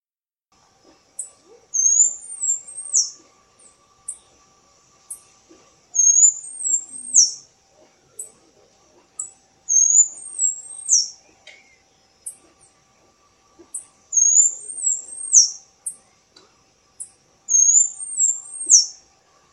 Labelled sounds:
Half-collared Sparrow (Arremon semitorquatus)
- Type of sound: song
- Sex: male
- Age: adult
- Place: Centro de Desenvolvimento Sustentável Guaçu-Virá, Castelo, Espírito Santo, Brazil
- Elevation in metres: 1100
- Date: 2017-09-30 11:00